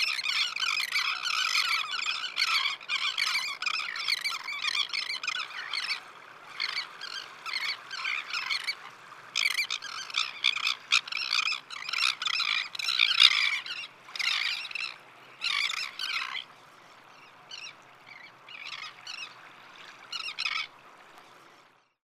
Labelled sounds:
Elegant Tern (Thalasseus elegans)